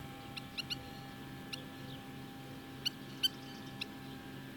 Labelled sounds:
Spur-winged Lapwing (Vanellus spinosus)
- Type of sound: alarm call
- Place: Acheleia, Paphos, Cyprus
- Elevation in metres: 10
- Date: 2022-05-27 10:30